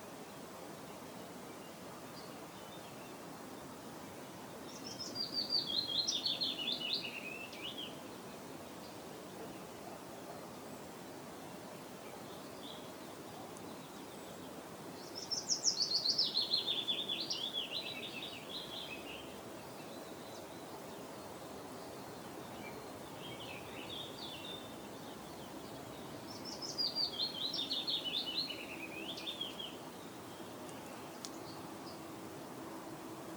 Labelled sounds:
Willow Warbler (Phylloscopus trochilus)
- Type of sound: song